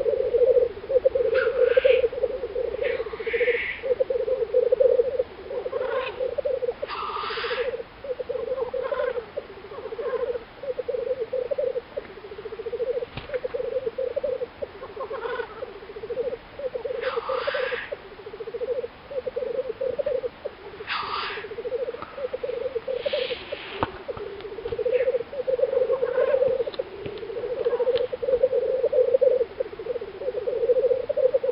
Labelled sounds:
Black Grouse (Lyrurus tetrix)